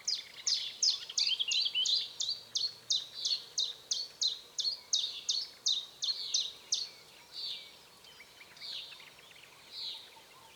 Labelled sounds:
Common Chiffchaff (Phylloscopus collybita)
- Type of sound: song